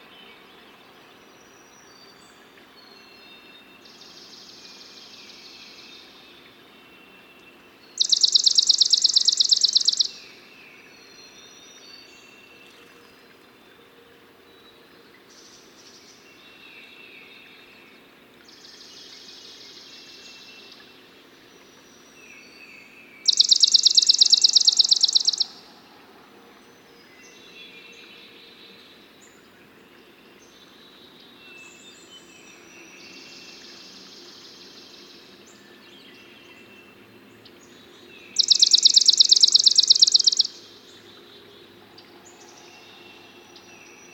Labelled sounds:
Swamp Sparrow (Melospiza georgiana)
- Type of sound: song